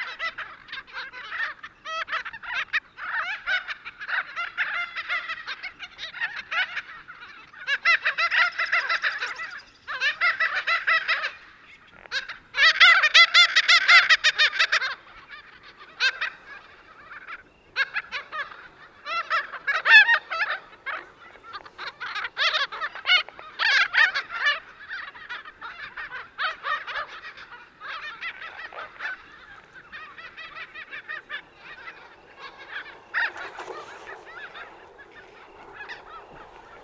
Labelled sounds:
Maroon-fronted Parrot (Rhynchopsitta terrisi)
- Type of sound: call